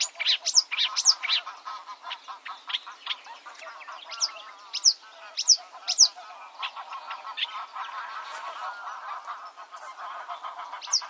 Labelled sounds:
Marsh Warbler (Acrocephalus palustris)
- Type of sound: song